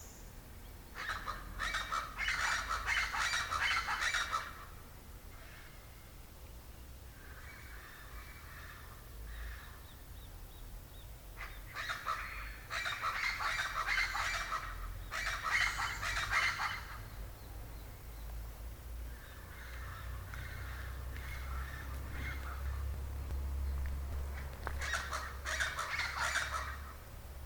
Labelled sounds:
Scaled Chachalaca (Ortalis squamata)
- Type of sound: song
- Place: Nova Veneza, Santa Catarina, Brazil
- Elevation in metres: 60
- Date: 2014-01-13 17:00